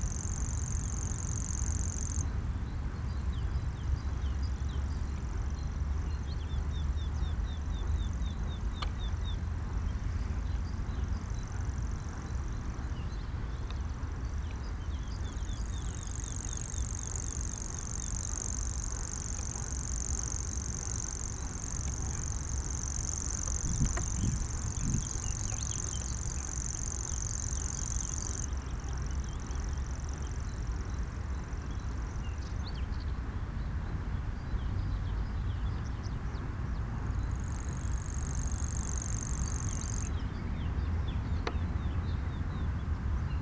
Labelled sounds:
Common Grasshopper Warbler (Locustella naevia)
- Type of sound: song